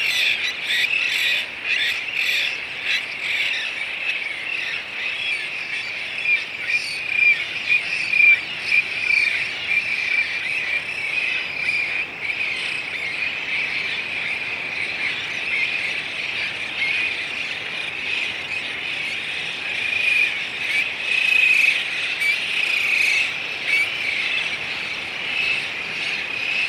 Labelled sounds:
Cassin's Auklet (Ptychoramphus aleuticus)
- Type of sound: song